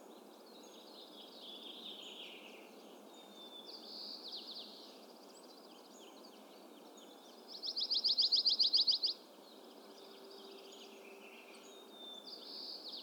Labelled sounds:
Dark-eyed Junco (Junco hyemalis)
- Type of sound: song